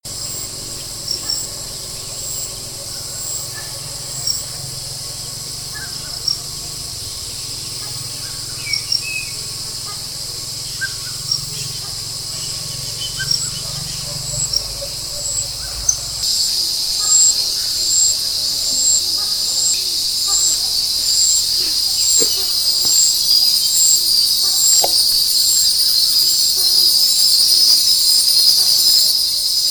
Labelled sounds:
Mindoro Hornbill (Penelopides mindorensis)
- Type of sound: call
- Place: Panikian Lake Mindoro, Philippines
- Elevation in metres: 20
- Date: 2019-05-14 16:30